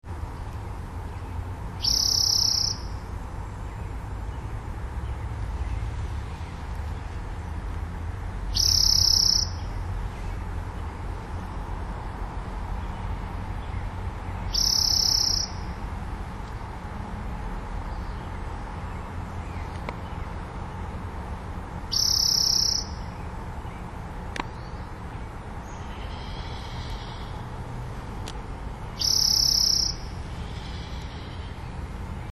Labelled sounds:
Spotted Towhee (Pipilo maculatus)
- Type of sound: song
- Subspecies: oregonus
- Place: Mount Douglas Park, Victoria, British Columbia, Canada
- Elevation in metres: 50
- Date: 2011-03-03 08:20